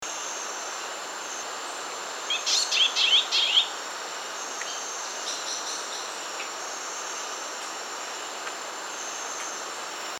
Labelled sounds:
Tawny-faced Gnatwren (Microbates cinereiventris)
- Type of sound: call
- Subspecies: semitorquatus
- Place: Braulio Carrillo NP, Quebrada Gonzalez HQ, Las Palmas trail, Heredia, Costa Rica
- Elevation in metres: 500
- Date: 2016-12-04 07:39